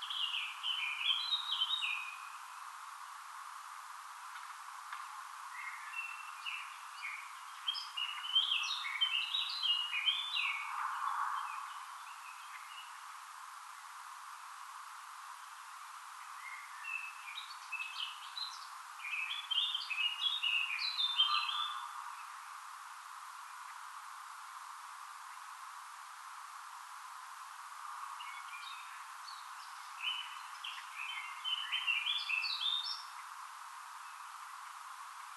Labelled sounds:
Eurasian Blackcap (Sylvia atricapilla)
- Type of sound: song